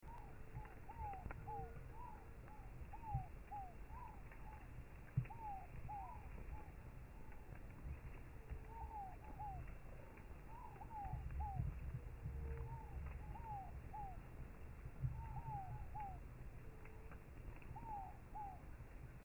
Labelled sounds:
Inca Dove (Columbina inca)
- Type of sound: aberrant, song
- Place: Rancho Tierra Colorada, Mexico
- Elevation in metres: 800
- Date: 2021-09-21 08:30